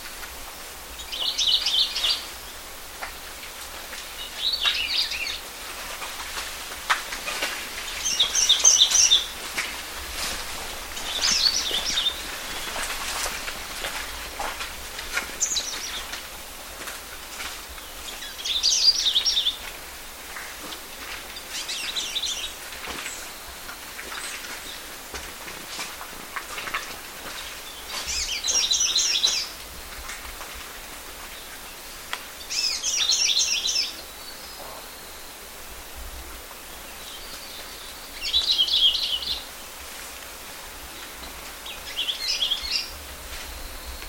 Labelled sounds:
Lompobattang Leaf Warbler (Phylloscopus sarasinorum)
- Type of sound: song